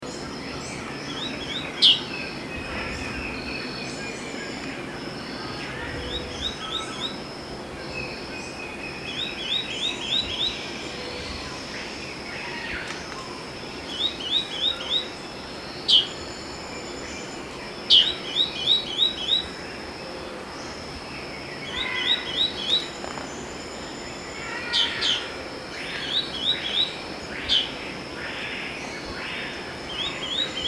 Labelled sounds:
Rose-breasted Chat (Granatellus pelzelni)
- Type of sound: call, song
- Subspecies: pelzelni
- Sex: female, male
- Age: adult
- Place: Parauapebas, State of Pará, Brazil
- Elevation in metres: 700
- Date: 2020-10-24 06:30